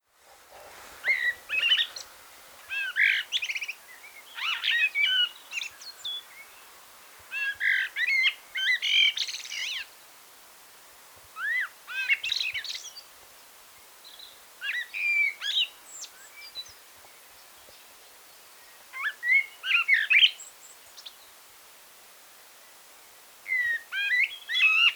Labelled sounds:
Common Blackbird (Turdus merula)
- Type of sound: song
- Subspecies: cabrerae
- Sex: male
- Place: Isla de la Gomera (near San Sebastián de La Gomera), Santa Cruz de Tenerife, Canarias, Spain
- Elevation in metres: 1200
- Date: 2015-02-26 15:00